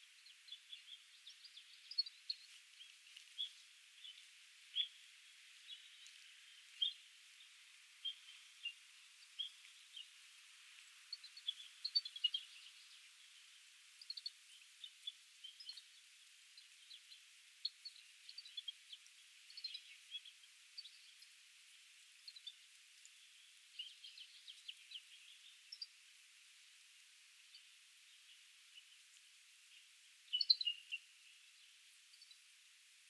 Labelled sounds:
Black-headed Greenfinch (Chloris ambigua)
- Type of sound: song